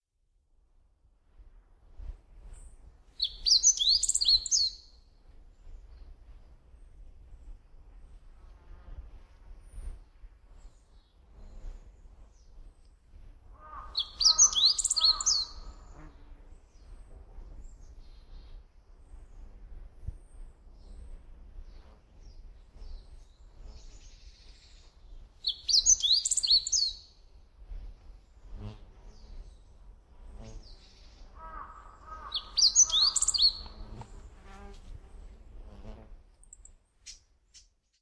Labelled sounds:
Meadow Bunting (Emberiza cioides)
- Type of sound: song
- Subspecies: ciopsis
- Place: Yachi-no-mori, Karuizawa, Nagano Prefecture, Japan
- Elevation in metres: 1000
- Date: 2014-08-17 09:30